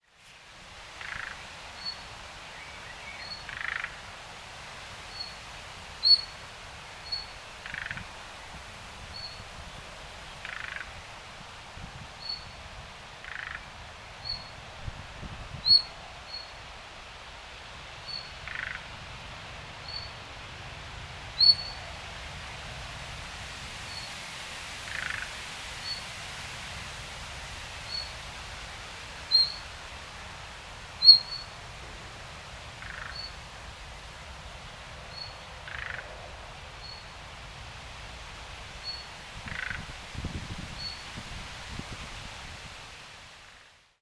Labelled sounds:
Thrush Nightingale (Luscinia luscinia)
- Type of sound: alarm call, call
- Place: Snötippen, Gävle, Gävleborgs län, Sweden
- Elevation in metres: 0
- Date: 2021-06-22 15:30